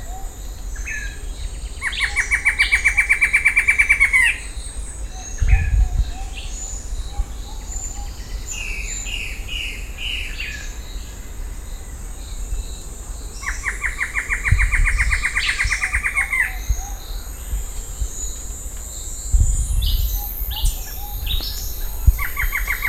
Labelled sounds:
Black-hooded Antshrike (Thamnophilus bridgesi)